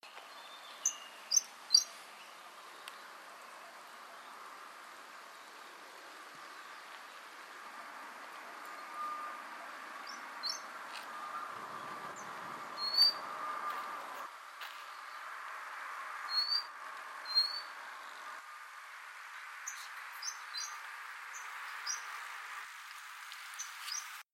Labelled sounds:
Boulder Chat (Pinarornis plumosus)
- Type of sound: song
- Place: Francistown, North-East District, Botswana
- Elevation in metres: 1000
- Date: 2016-12-10 11:00
- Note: Two birds seen hopping on rocks and then sitting in a tree